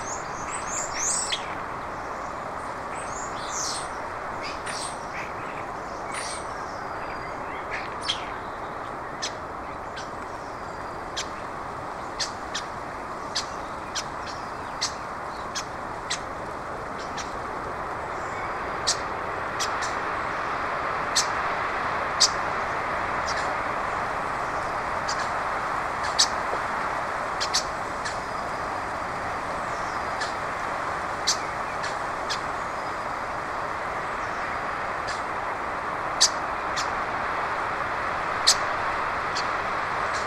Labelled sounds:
Common Starling (Sturnus vulgaris)
- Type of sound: song